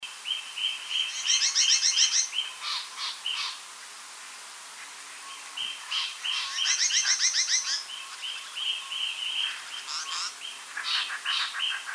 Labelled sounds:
Blue-mantled Crested Flycatcher (Trochocercus cyanomelas)
- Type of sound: call
- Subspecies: bivittatus
- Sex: male
- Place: Arabuko-Sokoke Forest, Kenya
- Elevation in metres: 60
- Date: 2018-12-05 09:09